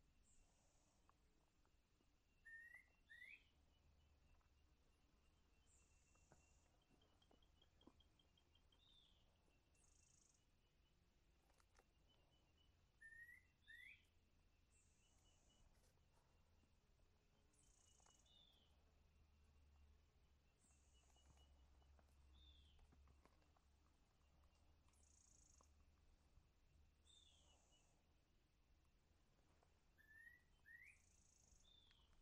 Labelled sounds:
Santa Marta Antpitta (Grallaria bangsi)
- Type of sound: song